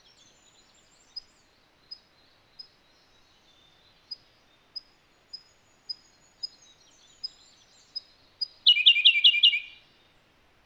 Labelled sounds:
Siberian Blue Robin (Larvivora cyane)
- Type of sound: song